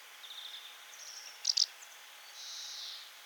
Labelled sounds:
Common House Martin (Delichon urbicum)
- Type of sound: flight call
- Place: Plaça Vila VNG - Catalunya, Spain
- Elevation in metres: 20
- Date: 2022-06-02 06:10